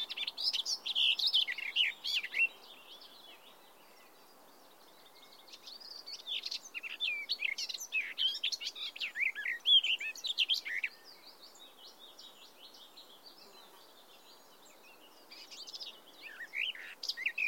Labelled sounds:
Garden Warbler (Sylvia borin)
- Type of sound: song